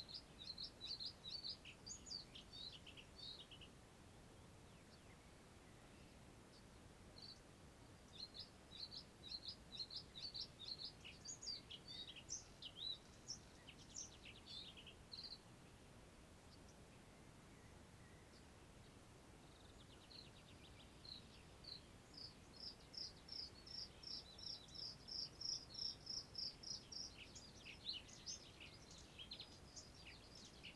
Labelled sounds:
Bluethroat (Luscinia svecica)
- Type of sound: song